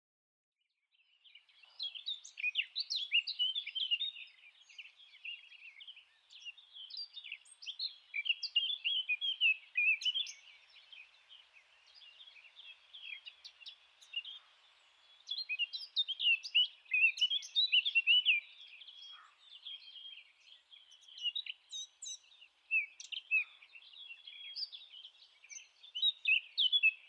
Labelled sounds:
Eurasian Blackcap (Sylvia atricapilla)
- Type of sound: song
- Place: Elverum, Hedmark, Norway
- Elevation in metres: 200
- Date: 2013-06-02 03:00